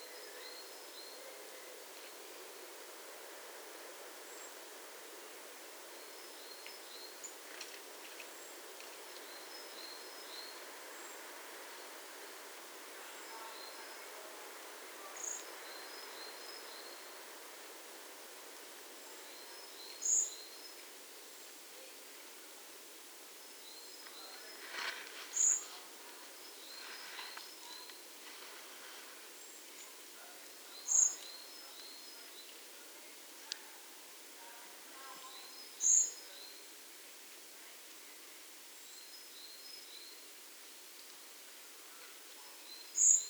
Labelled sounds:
Eurasian Treecreeper (Certhia familiaris)